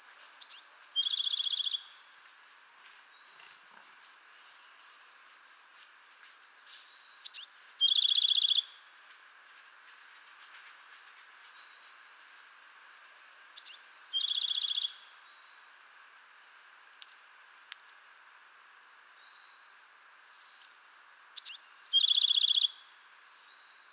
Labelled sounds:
Bewick's Wren (Thryomanes bewickii)
- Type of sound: song
- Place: Coyoacán (near Ciudad de México), Ciudad de México, Mexico
- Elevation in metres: 2200
- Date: 2021-10-30 08:30
- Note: wildronics mono amplified TAscam DR05